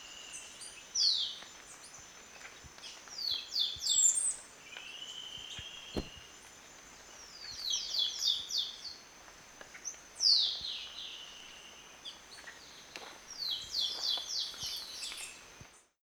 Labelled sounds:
Russet Antshrike (Thamnistes anabatinus)
- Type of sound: call
- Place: San Lorenzo, Tarrazu, San José, Costa Rica
- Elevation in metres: 600
- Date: 2020-05-09 13:30